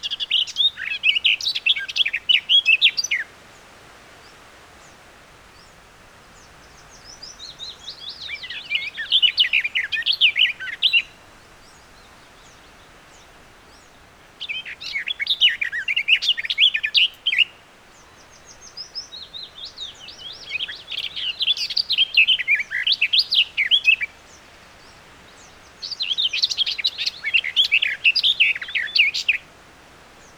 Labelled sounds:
Garden Warbler (Sylvia borin)